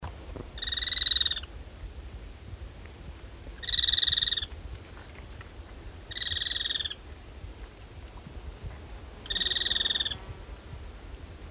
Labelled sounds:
Loja Tapaculo (Scytalopus androstictus)
- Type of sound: call
- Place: Zamora-Chinchipe: Reserva Tapichalaca, Ecuador
- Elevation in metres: 3150
- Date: 2004-01-30 14:00
- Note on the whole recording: Tape ref. A 362-390